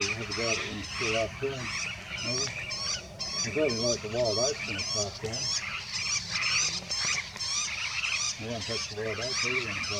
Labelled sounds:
Superb Parrot (Polytelis swainsonii)
- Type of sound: begging call
- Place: Gulpa Island State Forest, NSW, Australia
- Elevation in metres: 100
- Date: 2020-11-14 07:22